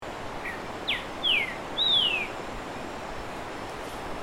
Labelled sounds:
Streaked Saltator (Saltator striatipectus)
- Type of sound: song
- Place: Santa Fé de Antioquia, Antioquia, Colombia
- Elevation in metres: 700
- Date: 2017-06-23 14:30
- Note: One male heard on forest interior of lowland evergreen forest probably from canopy , singing continuously throughout the day. Recording distance was probably 30 meters